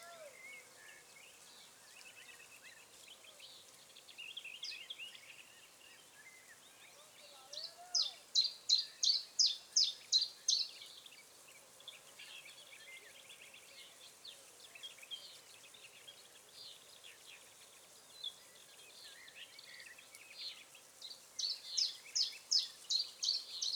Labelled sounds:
Common Chiffchaff (Phylloscopus collybita)
- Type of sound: song